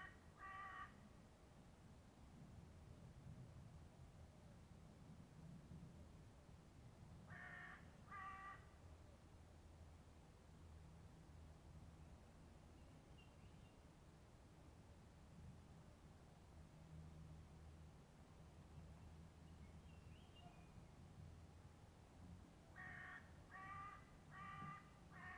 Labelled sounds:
Carrion Crow (Corvus corone)
- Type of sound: call